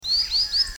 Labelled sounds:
White-lored Tyrannulet (Ornithion inerme)
- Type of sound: song
- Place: Cristalino Jungle Lodge, MT, Brazil
- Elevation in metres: 240
- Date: 2004-04-30